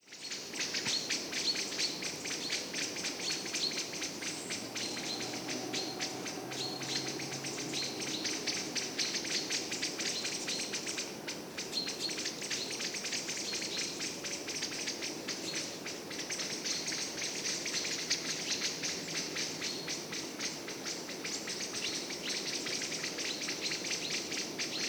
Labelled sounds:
Common Blackbird (Turdus merula)
- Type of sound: call
- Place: Naharkhoran trail, Gorgan, Golestan Province, Iran
- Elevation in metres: 950
- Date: 2019-11-23 16:30